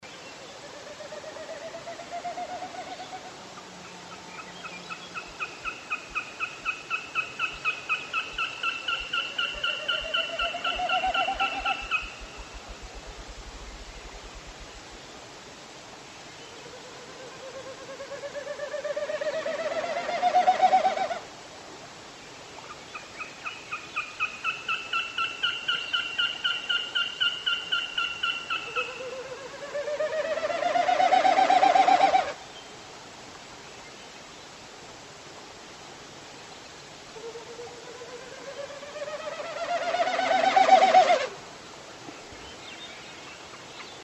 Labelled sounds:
Wilson's Snipe (Gallinago delicata)
- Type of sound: call
- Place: Lower Kantishna River, Alaska, United States
- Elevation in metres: 170
- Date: 2010-06-07 22:50
- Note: A narrow strip of lowland boreal forest between muskeg ponds. Area was burned over during the summer of 2009